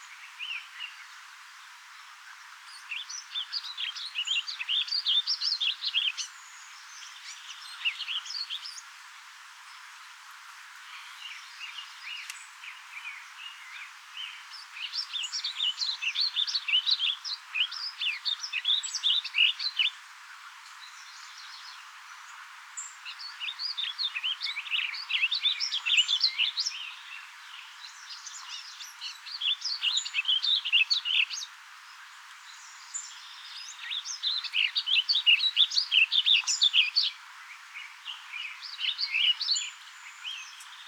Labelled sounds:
Warbling Vireo (Vireo gilvus)
- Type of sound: song